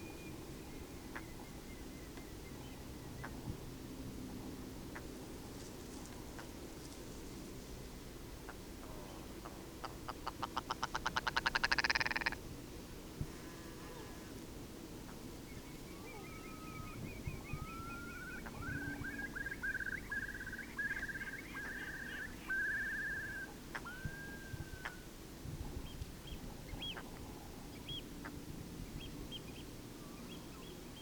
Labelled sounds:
Willow Ptarmigan (Lagopus lagopus)